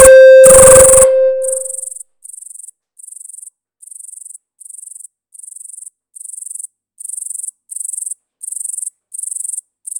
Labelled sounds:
Calabrian Green Bush-cricket (Tettigonia silana)
- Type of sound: calling song
- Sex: male
- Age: adult
- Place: Calabria, Sra. Castagna, above Corigliano Calabro, 18VI2010, loc4, Italy
- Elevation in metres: 739
- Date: 2010-06-25 23:51
- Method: studio recording